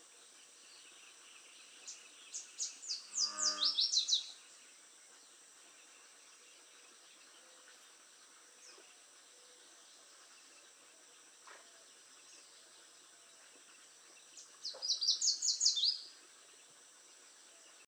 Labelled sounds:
American Yellow Warbler (Setophaga aestiva)
- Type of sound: song